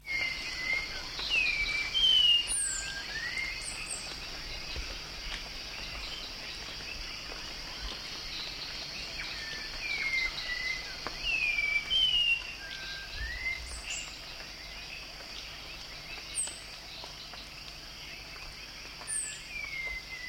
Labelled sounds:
Spot-winged Thrush (Geokichla spiloptera)
- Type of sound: song
- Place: Sinharaja, Sri Lanka
- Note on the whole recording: Previously published on AVoCet as AV5724. Certainty: 100%. ID determined by: song believed to be Spotted-winged Thrush but not 100% certain since I didn't see the bird singing [Ed.: distinctive in range]. GPS: Estimate from Google Earth. Recorded May 2-5, 1997